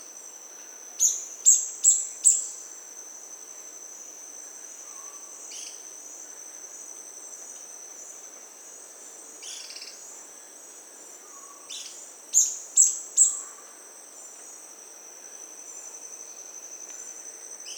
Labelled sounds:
Yellow-margined Flatbill (Tolmomyias flavotectus)
- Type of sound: song
- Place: Achiote, Colón, Panama
- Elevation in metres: 10
- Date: 2019-02-11 09:30